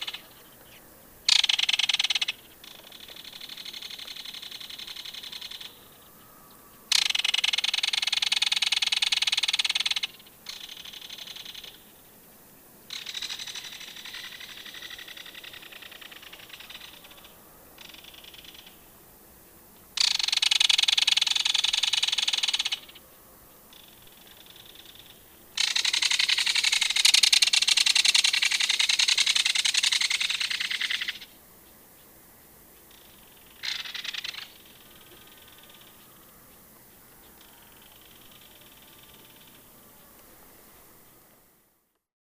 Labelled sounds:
Belted Kingfisher (Megaceryle alcyon)